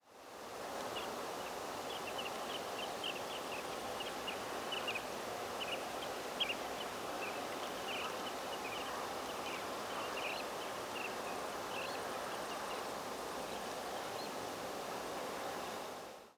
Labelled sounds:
Curlew Sandpiper (Calidris ferruginea)
- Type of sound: nocturnal flight call
- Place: Tarnos, Landes, Nouvelle-Aquitaine, France
- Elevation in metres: 40
- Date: 2021-08-13 01:39